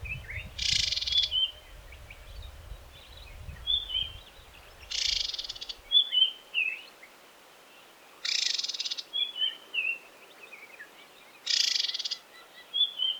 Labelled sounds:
White-browed Scrub Robin (Cercotrichas leucophrys)
- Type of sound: call